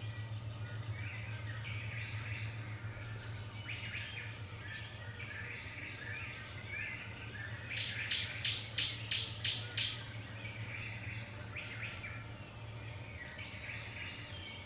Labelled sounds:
Common Square-tailed Drongo (Dicrurus ludwigii)
- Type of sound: call